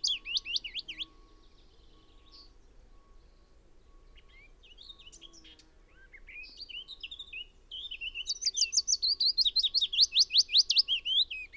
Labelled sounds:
Willow Warbler (Phylloscopus trochilus)
- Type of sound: song